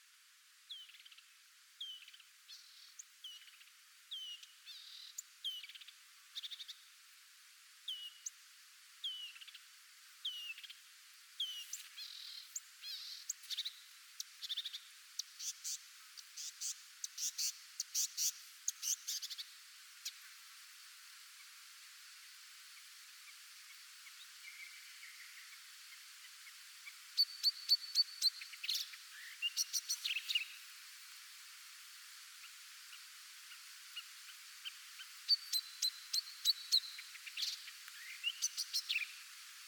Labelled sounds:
Marsh Warbler (Acrocephalus palustris)
- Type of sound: song